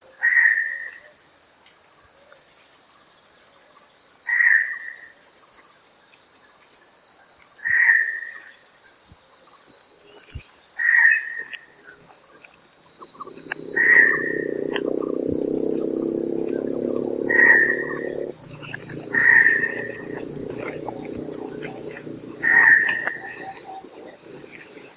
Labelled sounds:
Bronze-tailed Peacock-Pheasant (Polyplectron chalcurum)
- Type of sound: call
- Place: Tapan Road, West Sumatra, Sumatra, Indonesia
- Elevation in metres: 1100
- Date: 2009-08-30